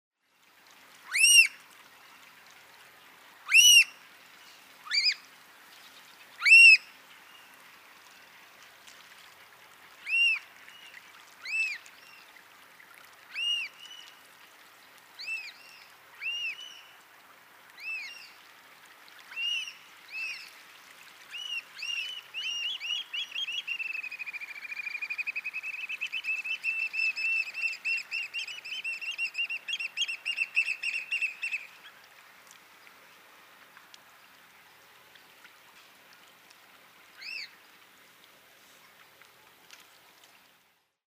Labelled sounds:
Black Oystercatcher (Haematopus bachmani)
- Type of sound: call, flight call
- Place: Dana Point Harbor, Orange County, California, United States
- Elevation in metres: 0
- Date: 2015-04-09 14:25
- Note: nearby bird of a pair calls to a more distant bird and the distant bird responds, they then take flight, calling while flying to nearby jetty same birds as recording XC282104